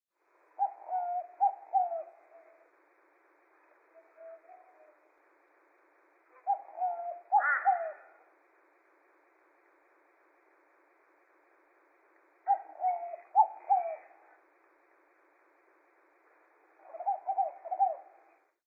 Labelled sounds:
Bar-shouldered Dove (Geopelia humeralis)
- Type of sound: song
- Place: Mornington Wildlife Sanctuary, Australia
- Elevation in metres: 200
- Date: 2012-05-31 09:09
- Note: vocalizations produced during courtship just before copulation was observed